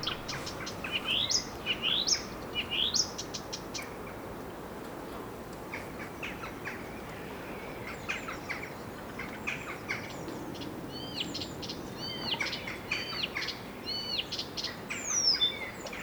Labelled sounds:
Blyth's Reed Warbler (Acrocephalus dumetorum)
- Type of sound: song
- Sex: male
- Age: adult
- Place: Den Haag, Den Haag, Zuid-Holland, Netherlands
- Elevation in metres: 0
- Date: 2023-06-16 10:30